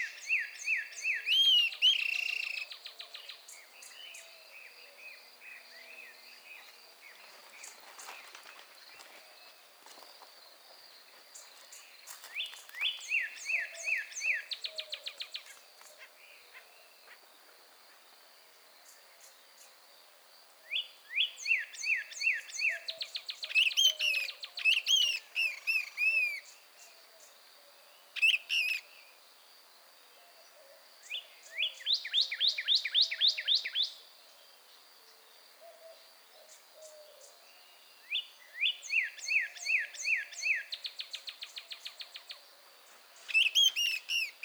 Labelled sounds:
Dusky-capped Flycatcher (Myiarchus tuberculifer)
- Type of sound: call